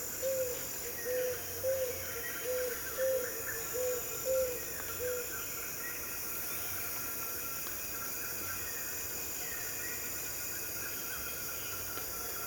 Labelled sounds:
Narina Trogon (Apaloderma narina)
- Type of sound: song